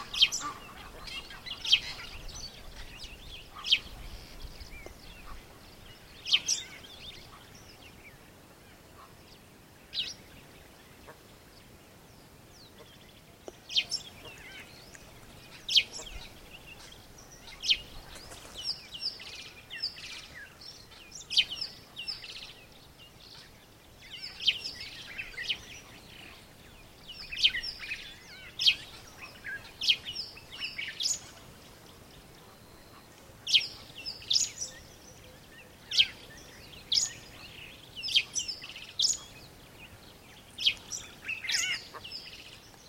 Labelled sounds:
Kenya Sparrow (Passer rufocinctus)
- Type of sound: call